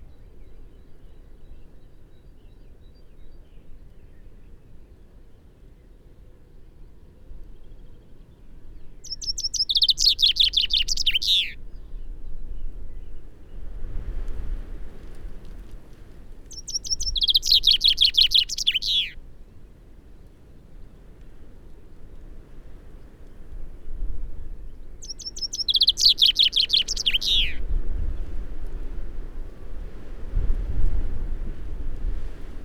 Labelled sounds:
Common Chaffinch (Fringilla coelebs)